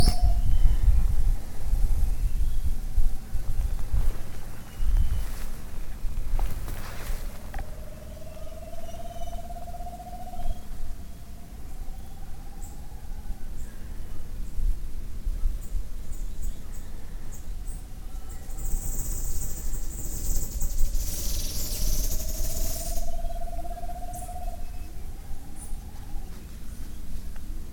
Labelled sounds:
Undulated Antpitta (Grallaria squamigera)
- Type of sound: song
- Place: Manantial track, Cerro Blanco Reserve, 8km WSW Otavalo, Imbabura Province, Ecuador
- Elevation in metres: 3200
- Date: 2016-12-01 07:15